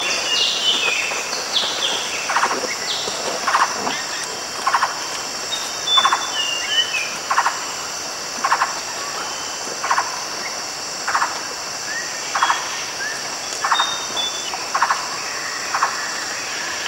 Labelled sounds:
Rufous-bellied Kookaburra (Dacelo gaudichaud)
- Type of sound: call
- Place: Ok Ma road, Tabubil, Western Province, Papua New Guinea
- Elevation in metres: 700
- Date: 2008-08-25 07:30